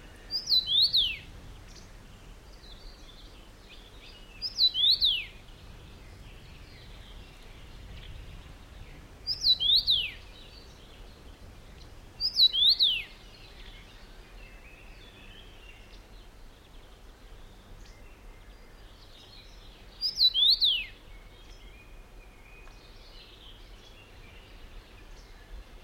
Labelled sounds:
Common Rosefinch (Carpodacus erythrinus)
- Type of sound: song